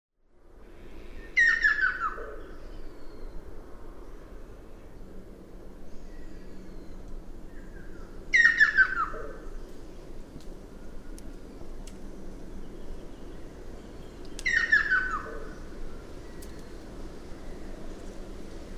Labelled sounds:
Giant Coua (Coua gigas)
- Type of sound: song
- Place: Zombitse-Vohibasia National Park, Toliara, Madagascar
- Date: 2012-10-19 09:00